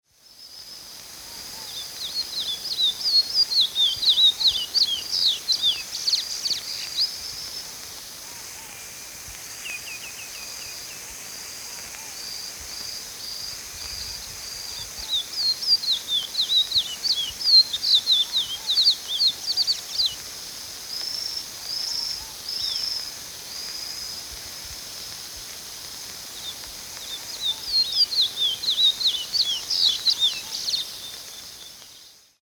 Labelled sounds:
Thick-billed Seed Finch (Sporophila funerea)
- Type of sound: song
- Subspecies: aethiops
- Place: Esmeraldas: 7 km WNW Lita, Ecuador
- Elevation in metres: 700
- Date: 1999-03-03